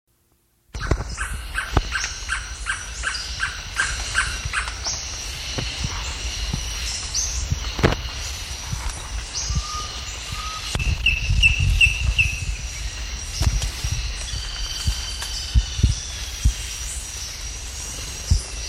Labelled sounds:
Bamboo Antshrike (Cymbilaimus sanctaemariae)
- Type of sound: song
- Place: Manu Wildlife Centre, Madre de Dios, Peru
- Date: 2000-06-18 8:00